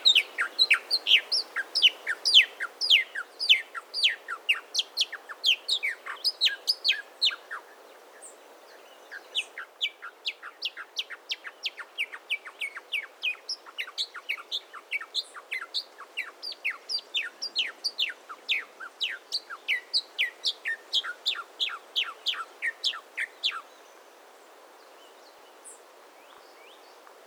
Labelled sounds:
Bahama Mockingbird (Mimus gundlachii)
- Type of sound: song